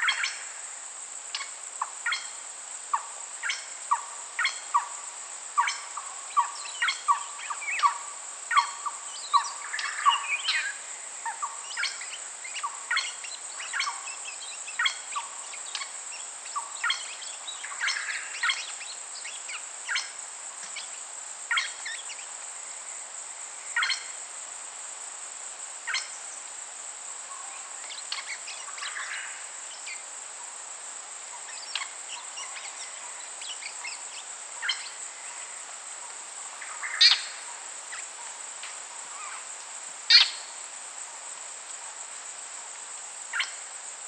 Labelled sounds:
Fork-tailed Drongo (Dicrurus adsimilis)